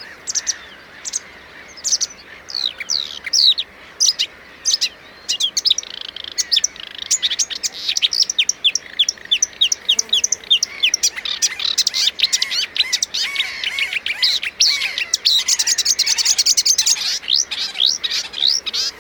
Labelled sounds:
Marsh Warbler (Acrocephalus palustris)
- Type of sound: song